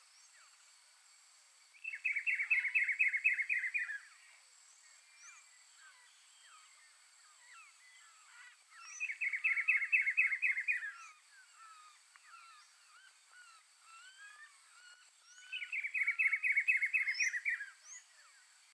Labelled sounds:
Rufous-browed Peppershrike (Cyclarhis gujanensis)